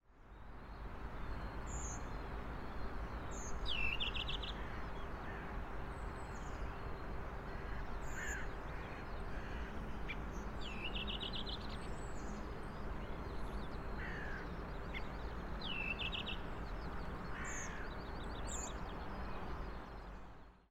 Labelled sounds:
Redwing (Turdus iliacus)
- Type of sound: call, flight call, song
- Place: Tempelhofer Feld, Berlin, Germany
- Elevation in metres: 50
- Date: 2023-03-21 08:30
- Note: 2 different types of calls and song. filters used: fade-in, fade-out